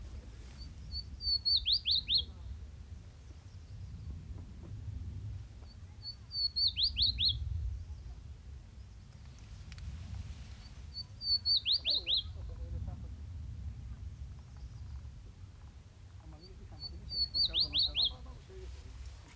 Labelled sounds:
Chestnut-crowned Bush Warbler (Cettia major)
- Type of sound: song
- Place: Riyueping, Xiling Snow Mountain, Chengdu, Sichuan, China
- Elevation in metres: 3200
- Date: 2022-07-01 15:32